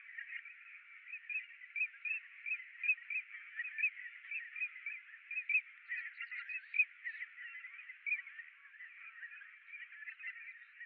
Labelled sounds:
Eurasian Teal (Anas crecca)
- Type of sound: call
- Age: adult
- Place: Arrondissement Diksmuide (near Diksmuide), West Flanders, Flanders, Belgium
- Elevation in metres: 0
- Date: 2022-02-27